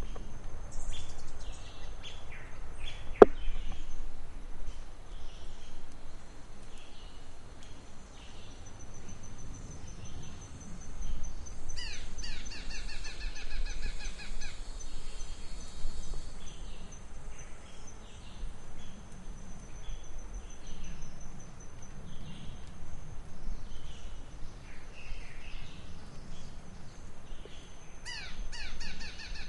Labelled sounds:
Grey-hooded Flycatcher (Mionectes rufiventris)
- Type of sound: song